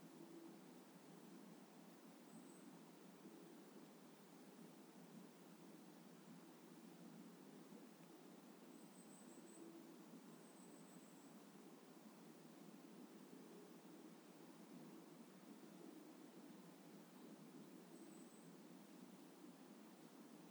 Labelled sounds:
Goldcrest (Regulus regulus)
- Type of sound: call